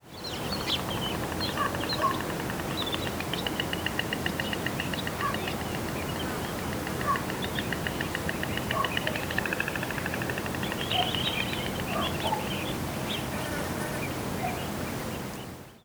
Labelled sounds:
White Stork (Ciconia ciconia)
- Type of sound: call
- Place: Luz de Tavira (near Moncarapacho), Tavira, Faro District, Portugal
- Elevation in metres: 0
- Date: 2023-08-25 08:54